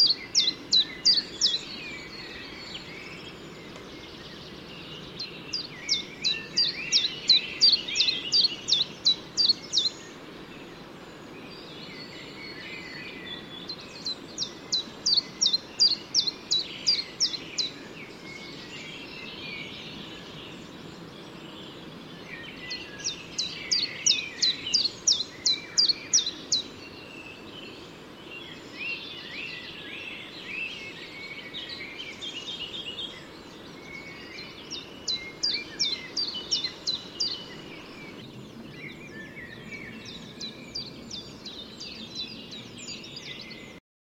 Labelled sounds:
Common Chiffchaff (Phylloscopus collybita)
- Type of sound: song